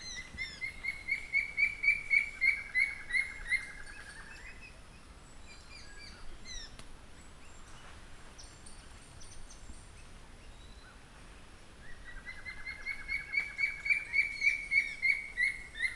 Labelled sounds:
Cocoa Woodcreeper (Xiphorhynchus susurrans)
- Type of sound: song